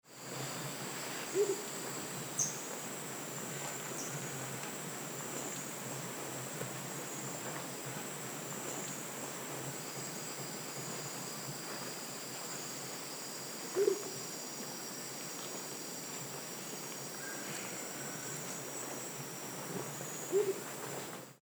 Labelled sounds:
Rufous Motmot (Baryphthengus martii)
- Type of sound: song
- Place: El Valle, Chocó department, Colombia
- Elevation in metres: 30
- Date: 2017-01-30 08:27